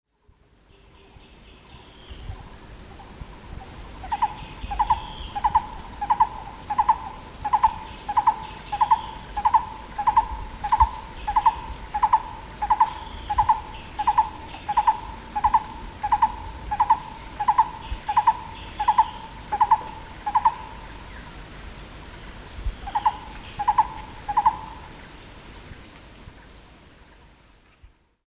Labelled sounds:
Green-eared Barbet (Psilopogon faiostrictus)
- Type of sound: song
- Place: Seima Biodiversity Conservation Area, Cambodia
- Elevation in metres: 400